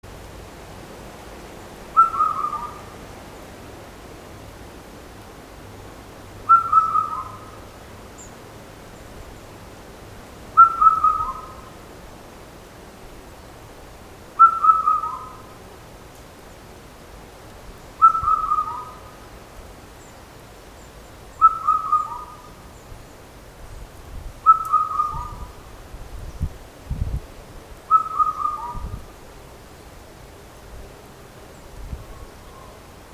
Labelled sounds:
Indian Cuckoo (Cuculus micropterus)
- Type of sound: song
- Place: Khasanskiy rayon, Primorskiy kray, Russian Federation
- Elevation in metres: 130
- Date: 2016-05-18 10:00